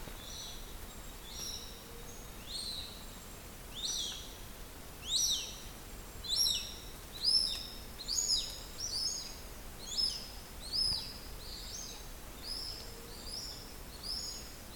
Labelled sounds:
White Hawk (Pseudastur albicollis)
- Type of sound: call, duet
- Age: adult, nestling
- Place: Porto Franco, Maranhão Ecopousada Brasil, Brazil
- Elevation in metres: 280
- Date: 2023-07-13 9:08
- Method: in the hand
- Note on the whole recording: O casal se aproximava do ninho e o filhote juntamente com o casal vocalizaram